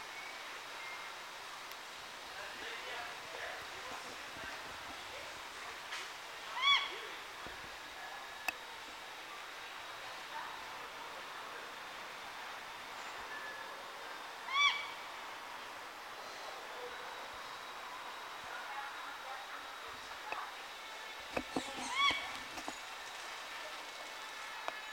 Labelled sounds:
Stygian Owl (Asio stygius)
- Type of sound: call